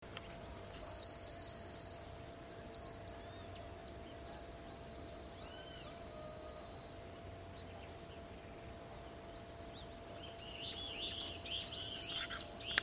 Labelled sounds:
Tropical Kingbird (Tyrannus melancholicus)
- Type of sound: song
- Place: Guatapé, Antioquia, Colombia
- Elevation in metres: 1900
- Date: 2014-01-06 7:52